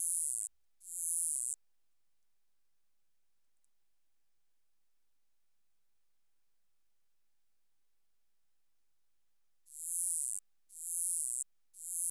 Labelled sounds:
Rough Saddle Bush-cricket (Uromenus rugosicollis)
- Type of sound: calling song